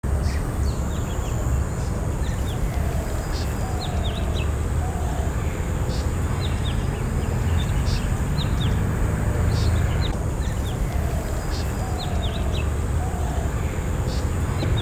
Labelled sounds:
Golden-fronted Leafbird (Chloropsis aurifrons)
- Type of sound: call
- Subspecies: frontalis
- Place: Bardez (near Calangute), North Goa, Goa, India
- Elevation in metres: 10
- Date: 2013-12-16 07:30